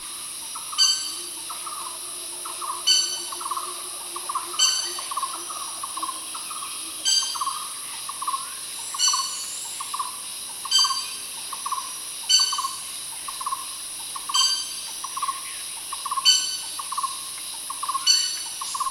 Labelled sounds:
Maroon Woodpecker (Blythipicus rubiginosus)
- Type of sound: call
- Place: Fraser's Hill, Pahang, Malaysia
- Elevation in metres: 1200
- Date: 2012-10-26 08:30